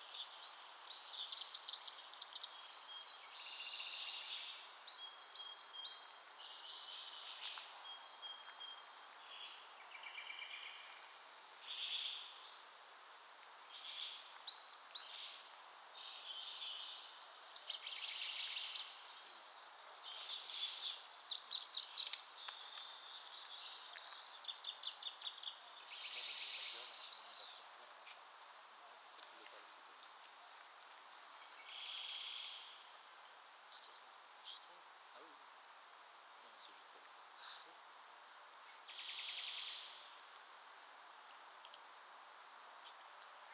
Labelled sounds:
Radde's Warbler (Phylloscopus schwarzi)
- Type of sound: song